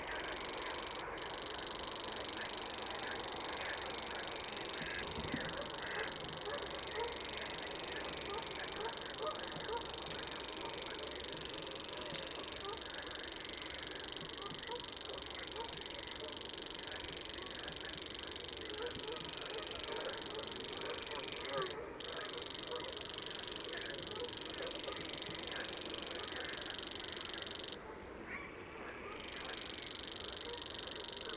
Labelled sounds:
Common Grasshopper Warbler (Locustella naevia)
- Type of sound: song